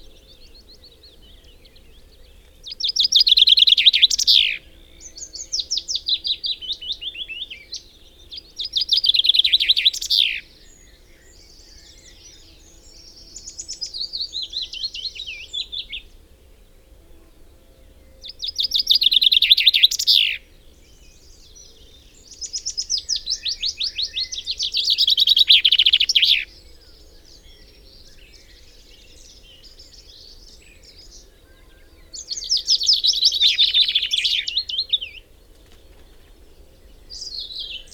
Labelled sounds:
Common Chaffinch (Fringilla coelebs)
- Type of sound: song